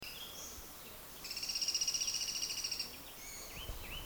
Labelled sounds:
Brown-capped Pygmy Woodpecker (Yungipicus nanus)
- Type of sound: call
- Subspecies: cinereigula
- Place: Molem National Park, Goa, India
- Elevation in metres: 70
- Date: 2010-01-10 11:00